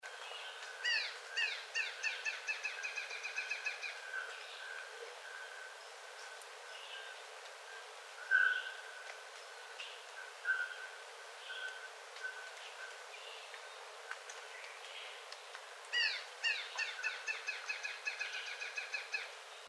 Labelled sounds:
Grey-hooded Flycatcher (Mionectes rufiventris)
- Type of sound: song
- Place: Rio Preto, Itanhaém, São Paulo, Brazil
- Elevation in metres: 20
- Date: 2016-09-07 06:00